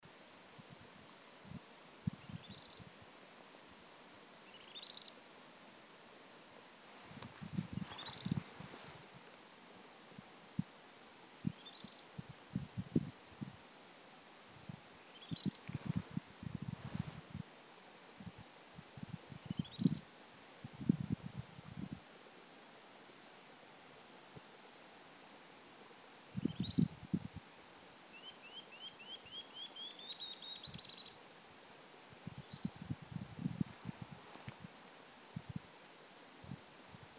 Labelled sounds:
Perija Thistletail (Asthenes perijana)
- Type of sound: call, song
- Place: Sabana Rubia, Perijá, mpio. Manaure, depto. Cesar, Colombia
- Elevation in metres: 3010
- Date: 2016-05-11 06:00